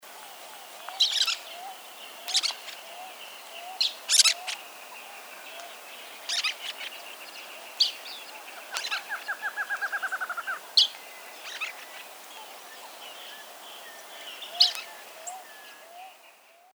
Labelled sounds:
White-throated Seedeater (Sporophila albogularis)
- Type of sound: call
- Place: Lagoa Grande, Pernambuco State, Brazil
- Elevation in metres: 370
- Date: 2001-11-17 06:50
- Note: Degraded caatinga and farmland. Male